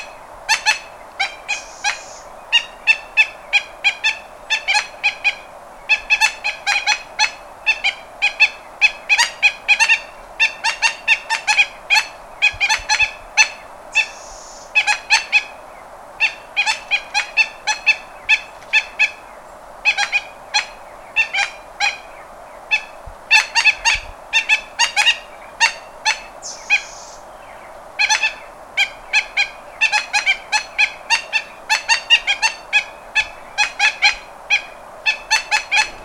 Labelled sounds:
Grey-breasted Mountain Toucan (Andigena hypoglauca)
- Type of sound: call